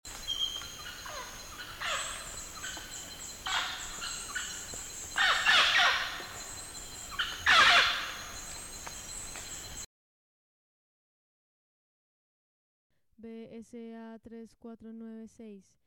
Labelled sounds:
Southern Mealy Amazon (Amazona farinosa)
- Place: PNN Chiribiquete, cuñaré, Colombia
- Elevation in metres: 350
- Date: 2000-01-11